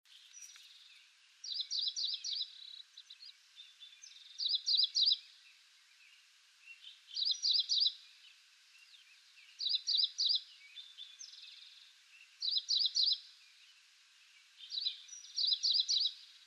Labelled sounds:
MacGillivray's Warbler (Geothlypis tolmiei)
- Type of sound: song
- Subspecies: monticola
- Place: Kingston Canyon, Toiyabe Range, Nevada, United States
- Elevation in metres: 2100
- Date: 2018-06-06 04:51